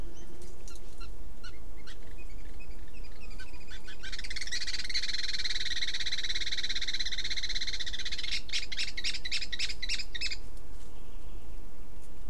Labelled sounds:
Des Murs's Wiretail (Sylviorthorhynchus desmurii)
- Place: Isla Teja, Valdivia, Chile
- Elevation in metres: 10
- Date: 2022-11-25 20:00